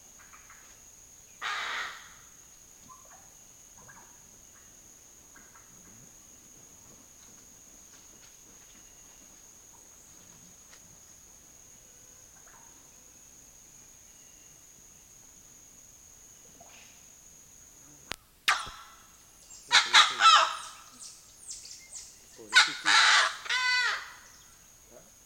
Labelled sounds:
Red-throated Caracara (Ibycter americanus)
- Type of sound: song